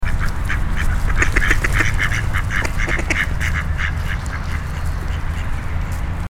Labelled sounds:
Mallard (Anas platyrhynchos)
- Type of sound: call
- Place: Ludwigsburg, Stuttgart, Baden-Württemberg, Germany
- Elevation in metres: 240
- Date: 2005-10-12 16:00